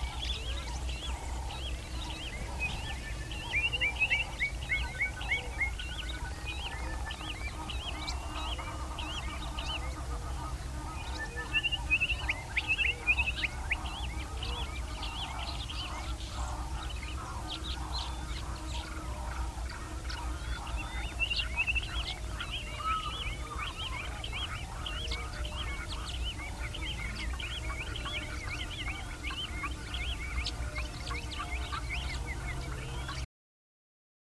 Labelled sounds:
Bokmakierie (Telophorus zeylonus)
- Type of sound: duet